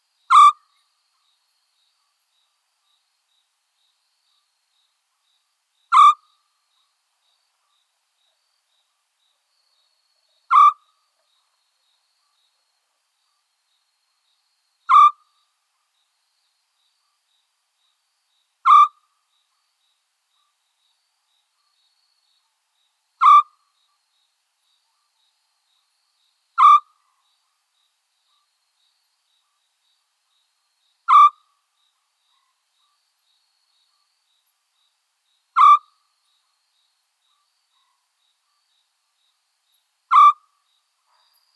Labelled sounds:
African Scops Owl (Otus senegalensis)
- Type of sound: song